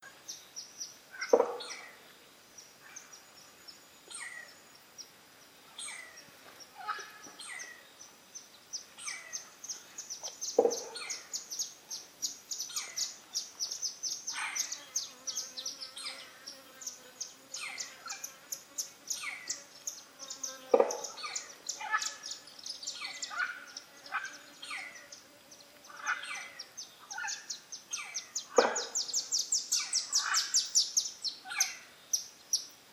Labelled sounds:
Chapman's Swift (Chaetura chapmani)
- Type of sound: flight call
- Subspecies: chapmani
- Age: adult
- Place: Sinop, Mato Grosso, Rio azul, Brazil
- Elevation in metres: 320
- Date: 2022-09-22 18:08
- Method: in the hand